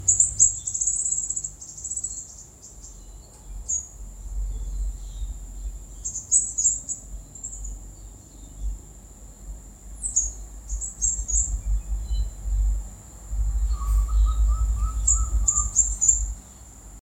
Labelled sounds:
Crimson Sunbird (Aethopyga siparaja)
- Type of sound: call, song
- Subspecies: siparaja
- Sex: male
- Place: Stapok area of Batu Kawa, Bahagian Kuching, Sarawak, Malaysia
- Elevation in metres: 20
- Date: 2018-10-07 07:27
- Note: A male is foraging among a coconut tree by the roadside